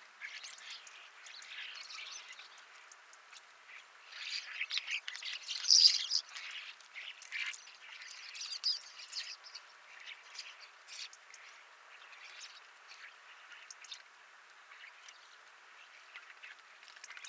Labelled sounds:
Common Starling (Sturnus vulgaris)